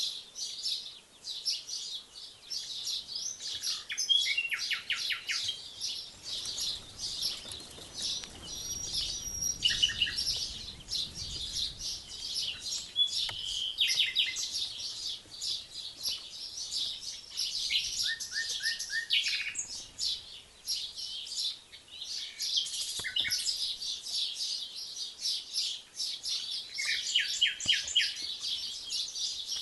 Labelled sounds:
House Sparrow (Passer domesticus)